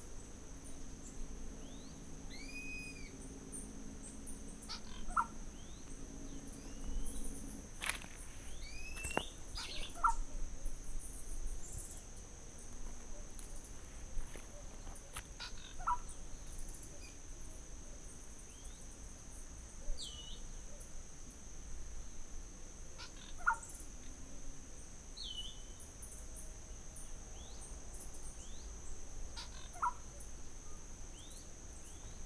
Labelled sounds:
Black-bellied Wren (Pheugopedius fasciatoventris)
- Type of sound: song